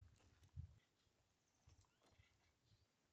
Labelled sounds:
Acorn Woodpecker (Melanerpes formicivorus)
- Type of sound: call
- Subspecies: bairdi
- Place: Canyon Trail, Newhall, Santa Clarita, Los Angeles County, California, United States
- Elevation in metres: 550
- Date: 2021-02-18 16:09